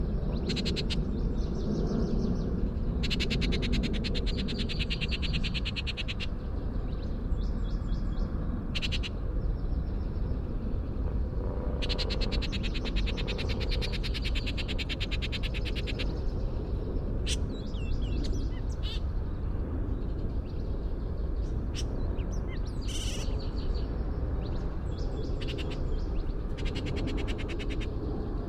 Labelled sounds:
Black-backed Oriole (Icterus abeillei)
- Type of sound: song
- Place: Nabor Carillo, Estado de México, Mexico
- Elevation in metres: 2200
- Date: 2016-06-10 06:30